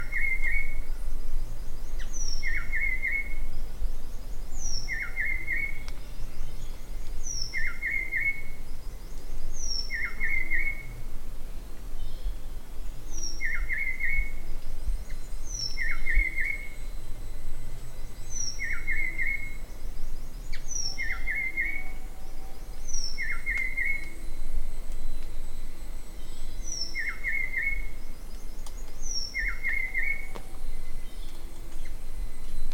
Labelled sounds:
White-breasted Wood Wren (Henicorhina leucosticta)
- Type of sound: song
- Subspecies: prostheleuca
- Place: Adolfo Ruiz Cortines, San Andres Tuxtla, Veracruz, Mexico
- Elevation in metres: 1100
- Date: 2007-06-09 14:00